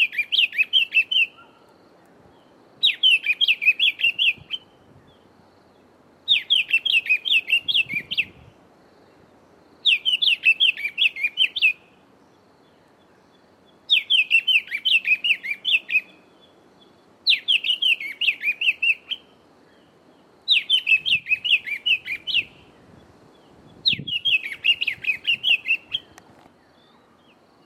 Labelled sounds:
White-browed Scrub Robin (Cercotrichas leucophrys)
- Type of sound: song